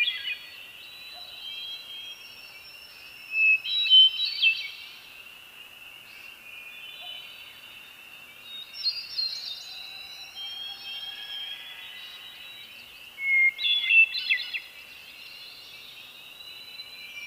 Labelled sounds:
Hermit Thrush (Catharus guttatus)
- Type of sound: song